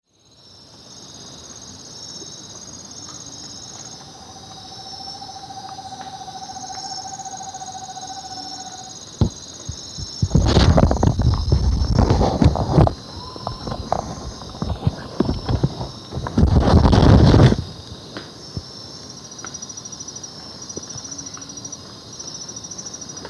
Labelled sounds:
Foothill Screech Owl (Megascops roraimae)
- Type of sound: song
- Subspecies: napensis
- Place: Morona-Santiago: e-slope Cord. de Cutucú: Uuntsuants, Ecuador
- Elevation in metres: 650
- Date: 2002-01-21 18:35